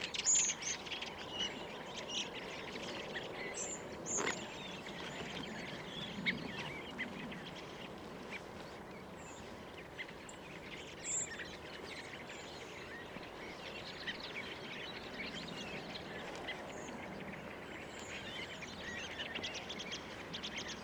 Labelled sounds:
Redwing (Turdus iliacus)